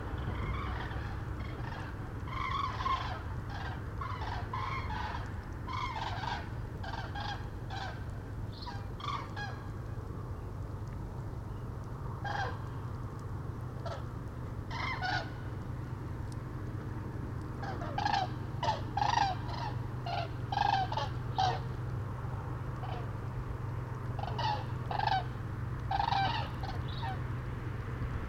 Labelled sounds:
Common Crane (Grus grus)
- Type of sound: nocturnal flight call
- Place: Saint-Junien, Haute-Vienne, Nouvelle-Aquitaine, France
- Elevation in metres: 220
- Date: 2022-02-18 22:52